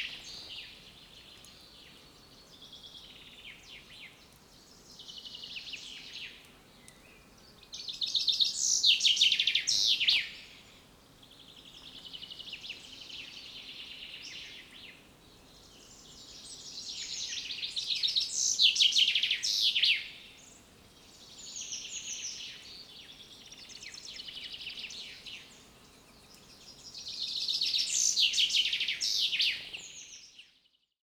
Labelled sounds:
Common Chaffinch (Fringilla coelebs)
- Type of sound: song